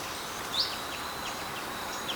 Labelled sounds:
Common Chiffchaff (Phylloscopus collybita)
- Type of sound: call
- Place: Santiago (near Tavira), Tavira, Faro, Portugal
- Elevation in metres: 10
- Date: 2019-02-07 17:46